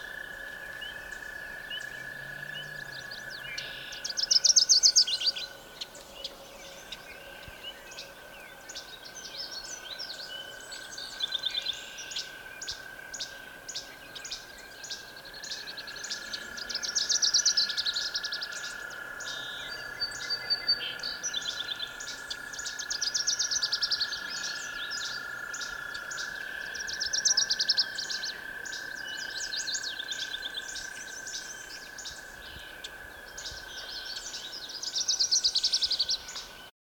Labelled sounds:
Wilson's Warbler (Cardellina pusilla)
- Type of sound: song